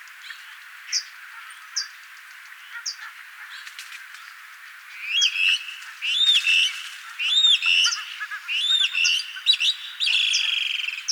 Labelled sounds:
Plumbeous Rail (Pardirallus sanguinolentus)